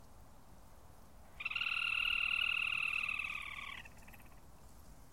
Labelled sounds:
Red-and-white Crake (Laterallus leucopyrrhus)
- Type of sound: song
- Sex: female, male
- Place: Botucatu, São Paulo, Brazil
- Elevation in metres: 850
- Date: 2019-08-10 11:00